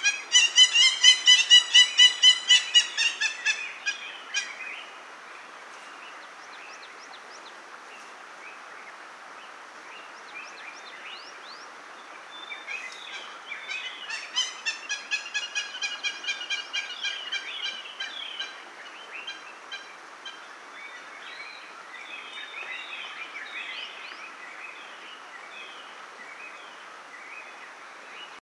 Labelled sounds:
Hamerkop (Scopus umbretta)
- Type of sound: call